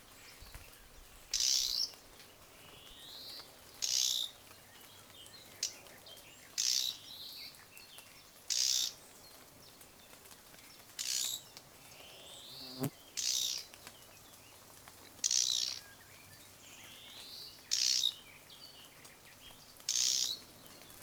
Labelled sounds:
Blyth's Reed Warbler (Acrocephalus dumetorum)
- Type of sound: alarm call